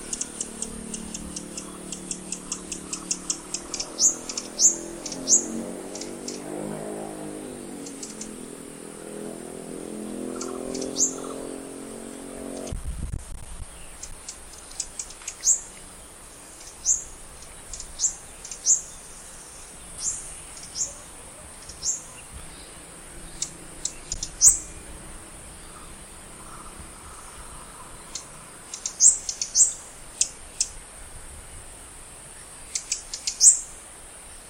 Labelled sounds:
Blood-breasted Flowerpecker (Dicaeum sanguinolentum)